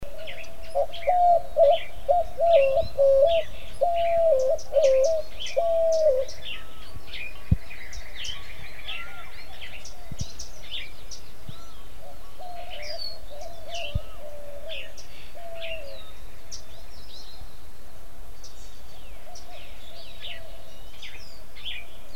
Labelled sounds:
White-winged Dove (Zenaida asiatica)
- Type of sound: song
- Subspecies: mearnsi
- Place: Comondu, Baja Sur, Mexico
- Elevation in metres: 200
- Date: 2007-03-17 09:00